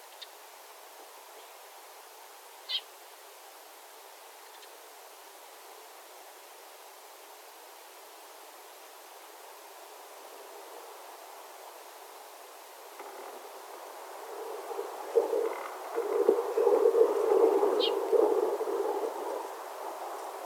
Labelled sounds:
Eurasian Tree Sparrow (Passer montanus)